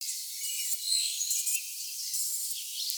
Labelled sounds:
Wallcreeper (Tichodroma muraria)
- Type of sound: call
- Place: La Roche-Guyon, Val-d'Oise, Île-de-France, France
- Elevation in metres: 80
- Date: 2019-03-02 14:00